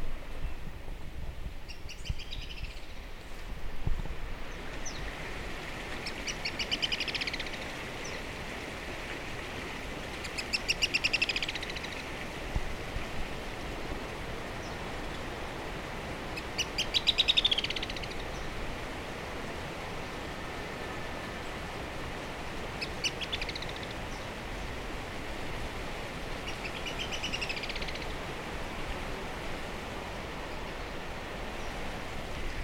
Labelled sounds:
Creamy-crested Spinetail (Cranioleuca albicapilla)
- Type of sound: song